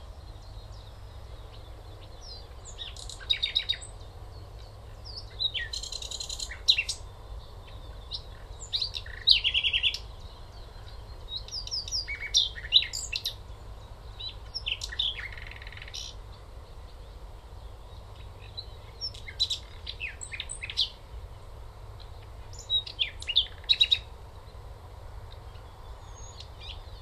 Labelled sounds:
Common Nightingale (Luscinia megarhynchos)
- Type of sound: song
- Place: Parte, Ljubljansko barje, Ljubljana, Slovenia
- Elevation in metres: 280
- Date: 2018-04-05 08:30